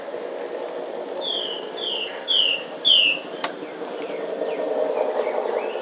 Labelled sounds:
Fuscous Flycatcher (Cnemotriccus fuscatus)
- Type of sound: call
- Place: Mana Dulce, Cundinamarca, Colombia
- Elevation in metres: 380
- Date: 2020-04-08 17:00